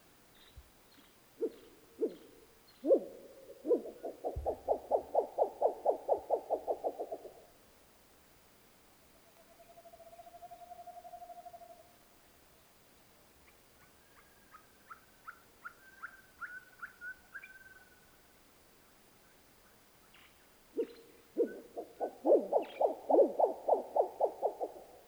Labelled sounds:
Ferruginous Pygmy Owl (Glaucidium brasilianum)
- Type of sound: call